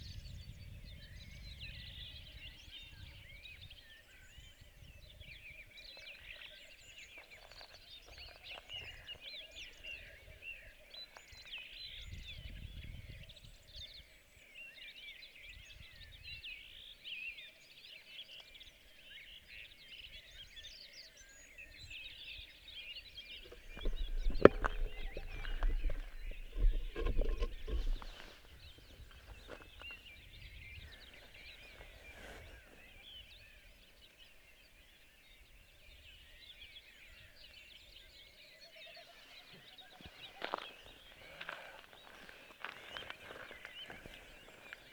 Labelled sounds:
Wilson's Snipe (Gallinago delicata)
- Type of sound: song
- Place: Skyttorp-Knypplan area, Uppland, Sweden
- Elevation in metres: 70
- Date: 2020-04-24 04:00
- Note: Recording normalized. Last year a Wilson´s snipe was observed in the Knypplan area, the first observation of a Wilson´s snipe ever in Sweden, and the bird returned this year to the very same area. For a comparison, on this recording the song of two arts of snipers are heard: common sniper at 0:02 and 0:22, and Wilson's snipe at 0:08, 0:26, 0:33, and 0:39